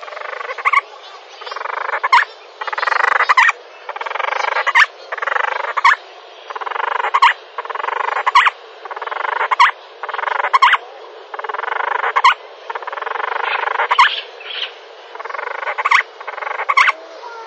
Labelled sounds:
Band-rumped Storm Petrel (Hydrobates castro)
- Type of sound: song